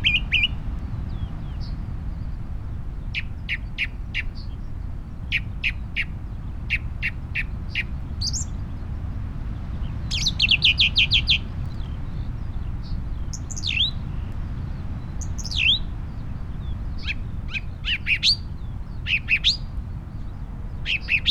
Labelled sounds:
Song Thrush (Turdus philomelos)
- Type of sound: song